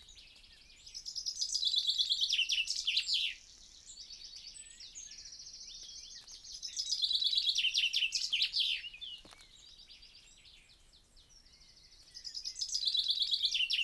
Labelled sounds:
Common Chaffinch (Fringilla coelebs)
- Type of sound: song